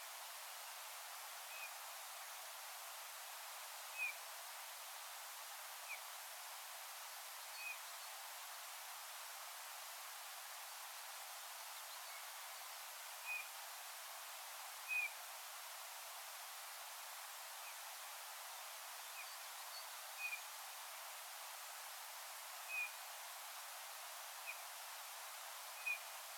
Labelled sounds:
Eurasian Bullfinch (Pyrrhula pyrrhula)
- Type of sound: call